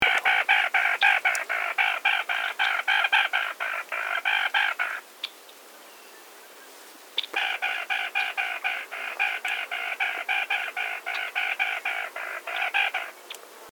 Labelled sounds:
Black Rail (Laterallus jamaicensis)
- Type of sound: call
- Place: Fort Lyon Marshes, Bent Co., Colorado, United States
- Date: 2008-05-04 02:45
- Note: exicted growl call from a bird after playback